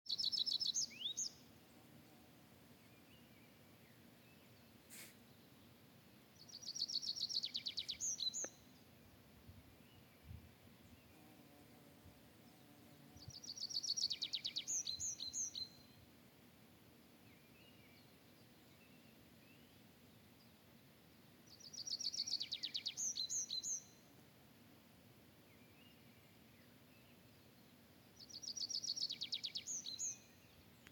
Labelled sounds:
Tree Pipit (Anthus trivialis)
- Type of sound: song
- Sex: male
- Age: adult
- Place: Sila National Park, Province of Cosenza, Calabria, Italy
- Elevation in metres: 1600
- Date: 2023-06-05 09:58
- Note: B.d.-1°